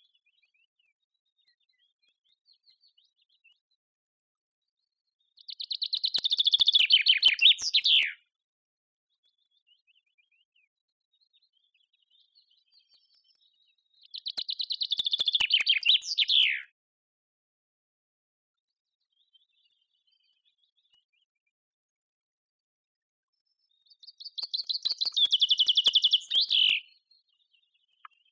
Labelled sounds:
Common Chaffinch (Fringilla coelebs)
- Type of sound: song